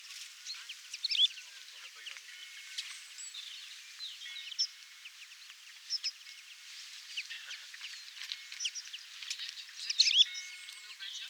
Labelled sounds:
Woodlark (Lullula arborea)
- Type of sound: call, flight call
- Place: Carolles, Manche, Normandie, France
- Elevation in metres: 40
- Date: 2021-10-23 09:00